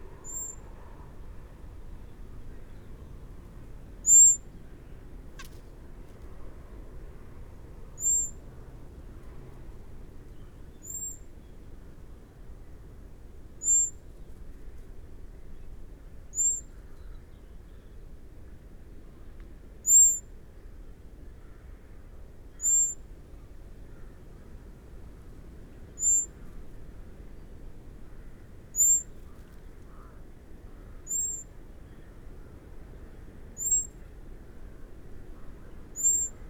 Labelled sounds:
Common Blackbird (Turdus merula)
- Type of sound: call